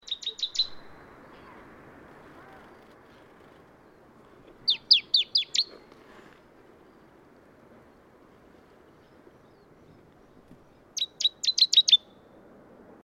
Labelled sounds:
Brown Woodland Warbler (Phylloscopus umbrovirens)
- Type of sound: song
- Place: تنومة, Tanomah, Aseer Province, Saudi Arabia
- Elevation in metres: 2300
- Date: 2022-08-18 09:00